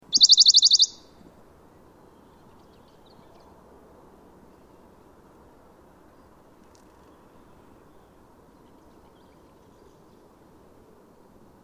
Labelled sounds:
Western Bonelli's Warbler (Phylloscopus bonelli)
- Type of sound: song
- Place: Port del Bruc, Anoia, Catalonia, Spain
- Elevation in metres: 650
- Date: 2016-04-10 08:29